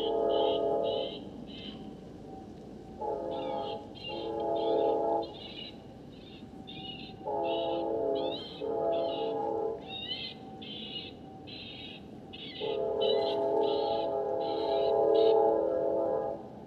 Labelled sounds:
Loggerhead Shrike (Lanius ludovicianus)